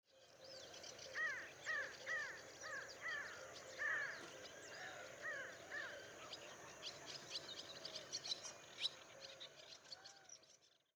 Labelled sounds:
Pin-tailed Sandgrouse (Pterocles alchata)
- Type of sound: call
- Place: Ali Zaghifar, Dezful Khuzestan Province, Iran
- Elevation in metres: 140
- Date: 2017-04-13 08:29
- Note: The recording is amplified 3 db